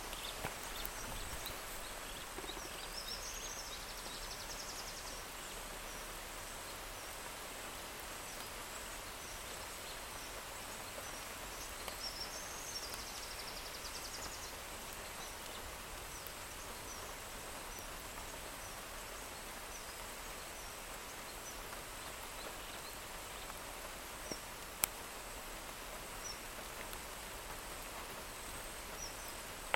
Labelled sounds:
Olive-bellied Sunbird (Cinnyris chloropygius)
- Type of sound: song
- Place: Road to Pico Basile Malabo, Equatorial Guinea
- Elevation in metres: 300
- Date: 2016-10-26 07:00
- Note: unknown..all birds down due to heavy rain